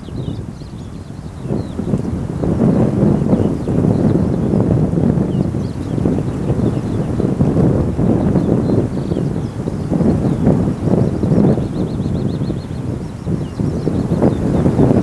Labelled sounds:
Eurasian Skylark (Alauda arvensis)
- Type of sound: song